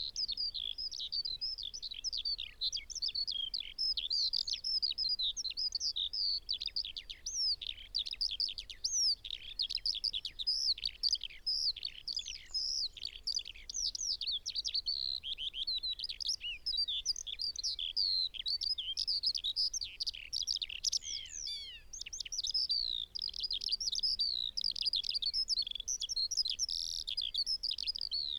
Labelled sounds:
Eurasian Skylark (Alauda arvensis)
- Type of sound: song